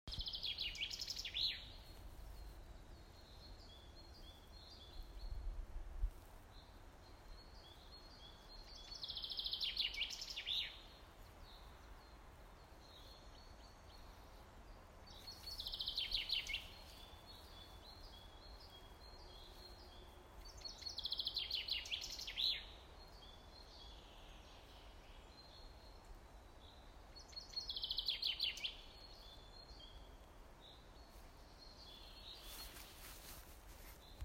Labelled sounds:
Common Chaffinch (Fringilla coelebs)
- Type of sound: song
- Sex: male
- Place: Mittelsachsen (near Freiberg), Chemnitz, Sachsen, Germany
- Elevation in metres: 460
- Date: 2020-03-18 14:00
- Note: The recording was taken in the municipal woods of Freiberg, saxony, which are dominated by spruces with few decidous trees and larches. The chaffinch was seen flying from tree to tree before and after recording. He did this after six to eight verses at a height of about three meters